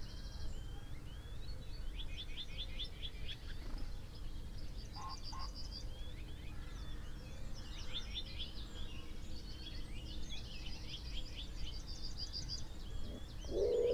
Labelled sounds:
Common Whitethroat (Curruca communis)
- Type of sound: song